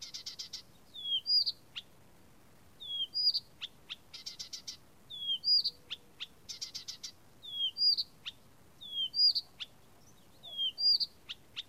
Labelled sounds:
Blyth's Reed Warbler (Acrocephalus dumetorum)
- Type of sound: song